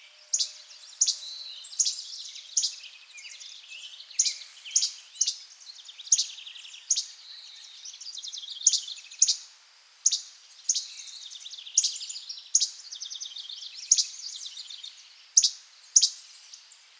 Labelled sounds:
Least Flycatcher (Empidonax minimus)
- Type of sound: song
- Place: Billings, Yellowstone County, Montana, United States
- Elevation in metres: 950
- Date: 2015-06-13 06:56